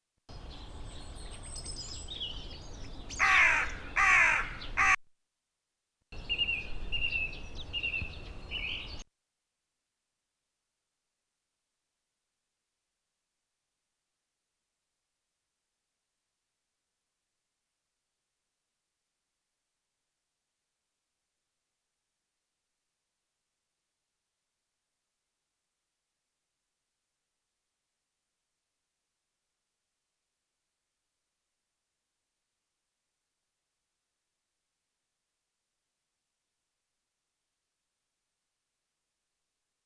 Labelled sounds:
Carrion Crow (Corvus corone)